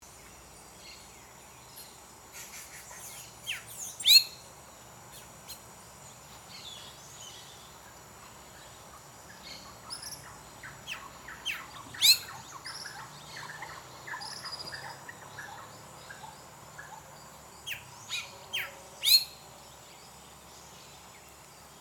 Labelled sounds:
Olivaceous Saltator (Saltator olivascens)
- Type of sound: song
- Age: adult
- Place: Los Colores Ecoparque, Puerto Triunfo, Antioquia, Colombia
- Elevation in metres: 400
- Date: 2022-10-04 06:00
- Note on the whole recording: About 3m away in manicured hotel grounds surrounded by forest